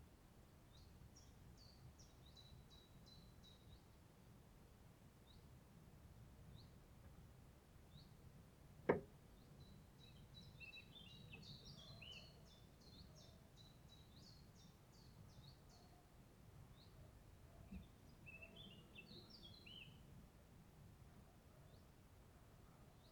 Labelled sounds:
Common Chiffchaff (Phylloscopus collybita)